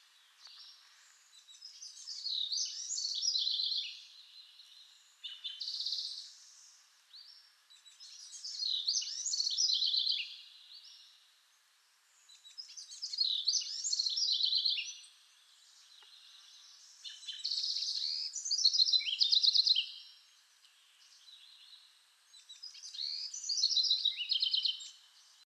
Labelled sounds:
House Wren (Troglodytes aedon)
- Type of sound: song